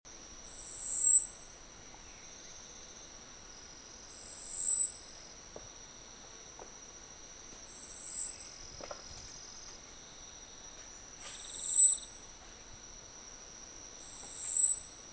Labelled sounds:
Long-tailed Bush Warbler (Locustella caudata)
- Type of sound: song
- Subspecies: unicolor
- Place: Mindanao; Mt. Kitanglad, Philippines
- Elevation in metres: 1500
- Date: 2010-04-16
- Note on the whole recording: Same bird as XC268730